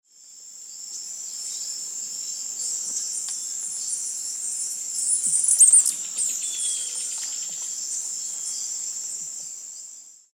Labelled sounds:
Band-tailed Barbthroat (Threnetes ruckeri)
- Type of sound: song
- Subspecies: ruckeri
- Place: Esmeraldas: San Miguel, Río Cayapas, Ecuador
- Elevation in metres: 70